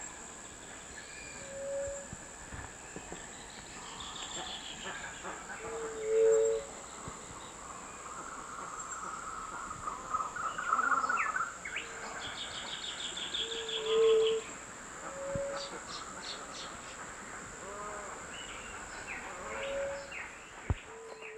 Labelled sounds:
Grey-fronted Dove (Leptotila rufaxilla)
- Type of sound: song